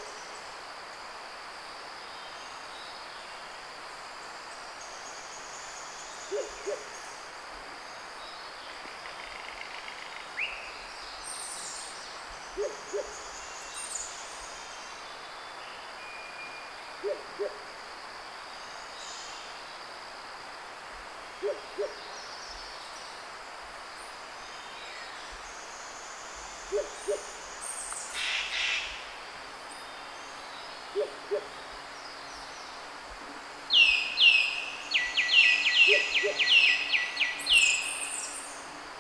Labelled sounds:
Lesson's Motmot (Momotus lessonii)